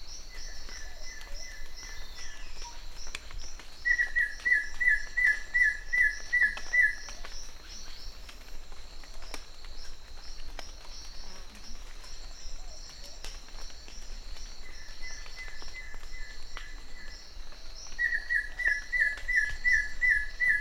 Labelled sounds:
Goeldi's Antbird (Percnostola goeldii)
- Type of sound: song